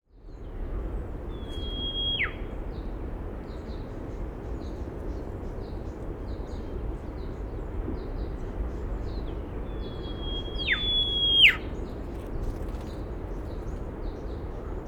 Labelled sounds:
Olive Whistler (Pachycephala olivacea)
- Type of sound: song
- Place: Ansons Bay, Break O'Day Council, Tasmania, Australia
- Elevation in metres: 10
- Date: 2020-11-22 09:30